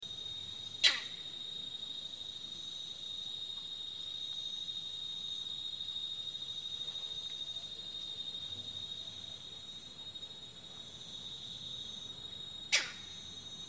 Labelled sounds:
Striated Heron (Butorides striata)
- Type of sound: call
- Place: CERRITOS, Pereira, Risaralda, Colombia
- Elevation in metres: 1200
- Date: 2018-02-21 10:30